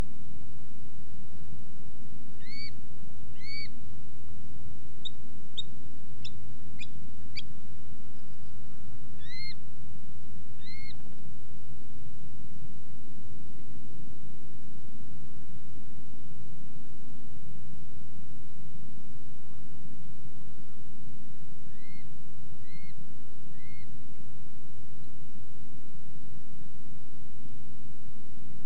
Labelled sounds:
Little Grebe (Tachybaptus ruficollis)
- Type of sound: nocturnal flight call
- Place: Ladys Island Chruch (near Our lady's Island), Wexford, County Wexford, Ireland
- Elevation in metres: 10
- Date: 2022-06-22 02:00